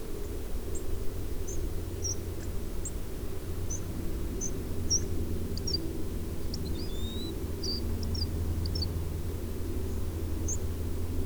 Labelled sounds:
Hawfinch (Coccothraustes coccothraustes)
- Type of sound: song